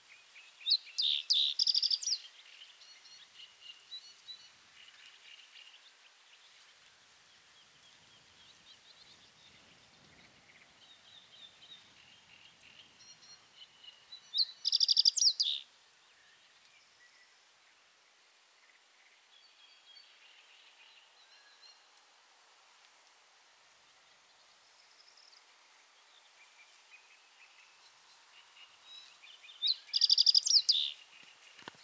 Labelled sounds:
Common Reed Bunting (Emberiza schoeniclus)
- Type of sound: song